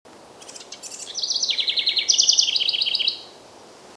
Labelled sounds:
House Wren (Troglodytes aedon)
- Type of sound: song
- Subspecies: parkmanii
- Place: Lundbreck Falls, AB, Canada
- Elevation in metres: 1300
- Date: 2012-05-19 09:00